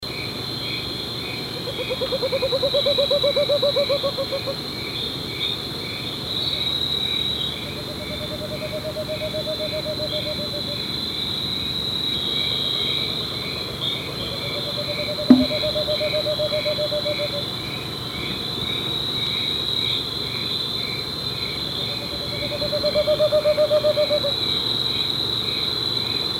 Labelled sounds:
Cinnamon Screech Owl (Megascops petersoni)
- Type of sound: song
- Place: Zamora-Chinchipe: Chinapinza at 1700 m, Ecuador
- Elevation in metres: 1700
- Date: 1990-09-11